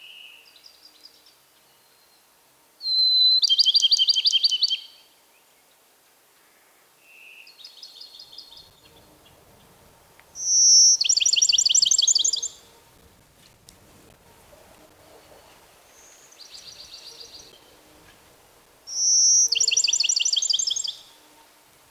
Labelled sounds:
Bachman's Sparrow (Peucaea aestivalis)
- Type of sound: song